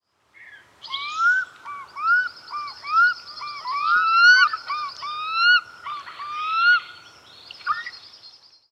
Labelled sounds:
Black-throated Loon (Gavia arctica)
- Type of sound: call
- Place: Bådahällan, Umeå Municipality, Västerbotten County, Sweden
- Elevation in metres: 0
- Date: 2023-05-02 08:00